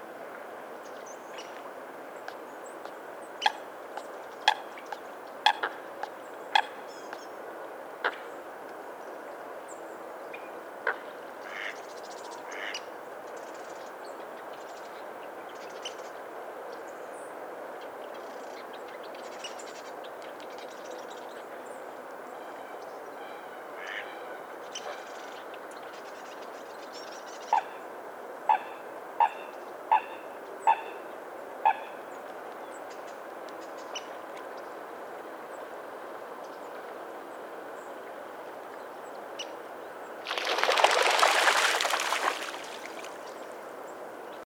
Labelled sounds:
American Coot (Fulica americana)
- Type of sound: call